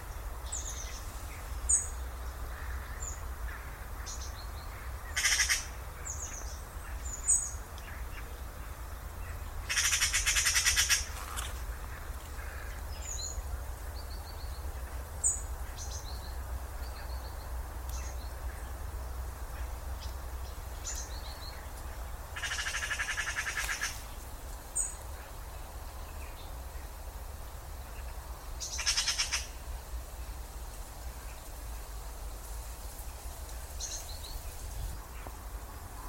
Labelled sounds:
Eurasian Magpie (Pica pica)
- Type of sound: call